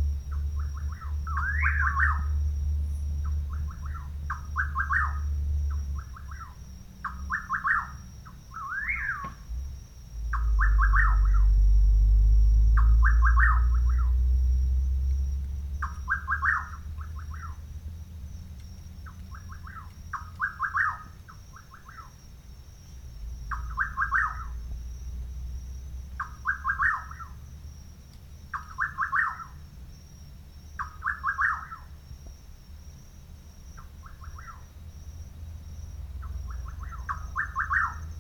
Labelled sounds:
Rufous Nightjar (Antrostomus rufus)
- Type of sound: call